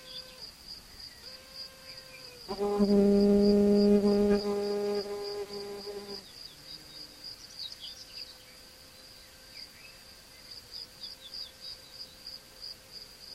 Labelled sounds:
Common Whitethroat (Curruca communis)
- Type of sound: song